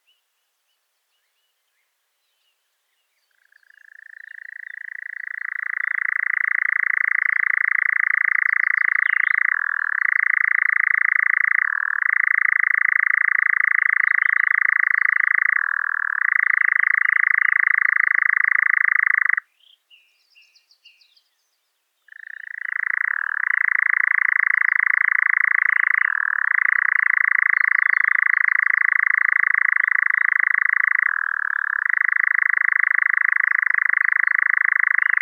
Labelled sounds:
European Nightjar (Caprimulgus europaeus)
- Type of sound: song
- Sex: male
- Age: adult
- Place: Planken Wambuis, Netherlands
- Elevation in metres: 30
- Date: 2021-06-28 04:24
- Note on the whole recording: Very nice (loud) recording. The recorder was placed in the tree this male regularly used this morning for singing. Just 6-7 metres from the recorder he sang